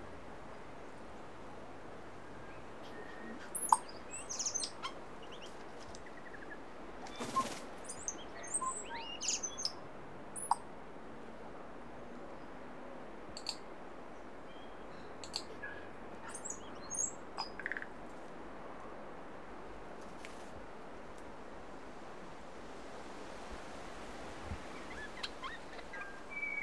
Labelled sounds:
Tui (Prosthemadera novaeseelandiae)
- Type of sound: song